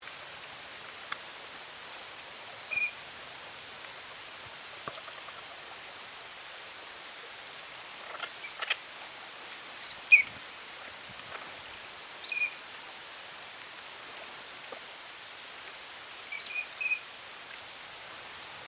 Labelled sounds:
Yellow-billed Teal (Anas flavirostris)
- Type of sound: call
- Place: R16-Strobel Plateau, Santa Cruz Province, Argentina
- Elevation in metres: 1000
- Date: 2019-02-24 18:00
- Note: Half a dozen birds, just flushed from mudflats around lagoon, calling from about 80ft away in water